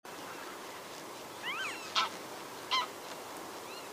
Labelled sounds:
Western Marsh Harrier (Circus aeruginosus)
- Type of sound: call
- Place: Eempolder, Netherlands
- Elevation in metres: 0
- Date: 2010-04-17 12:00
- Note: Call of male during high, undulating display flight